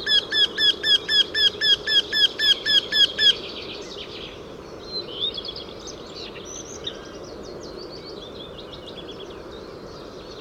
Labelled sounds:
Eurasian Wryneck (Jynx torquilla)
- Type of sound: song